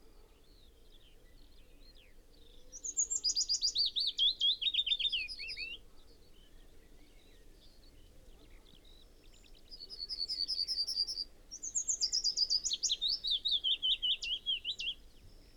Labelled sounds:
Willow Warbler (Phylloscopus trochilus)
- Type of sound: song
- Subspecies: trochilus
- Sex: male
- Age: adult
- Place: Ryedale District, (near Helperthorpe), North Yorkshire, England, United Kingdom
- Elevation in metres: 80
- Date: 2019-06-23 08:00